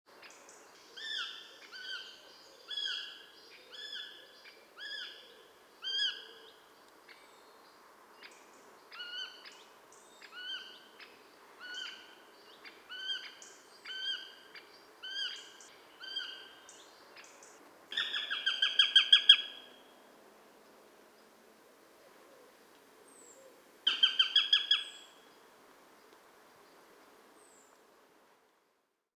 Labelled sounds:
Eurasian Sparrowhawk (Accipiter nisus)
- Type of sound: alarm call
- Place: Granvik, Karlsborg Västra götaland, Sweden
- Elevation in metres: 100
- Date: 2014-06-26 19:02